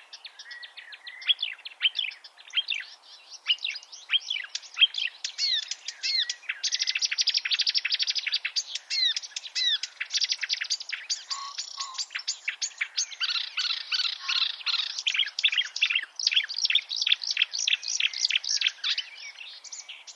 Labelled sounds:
Marsh Warbler (Acrocephalus palustris)
- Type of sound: song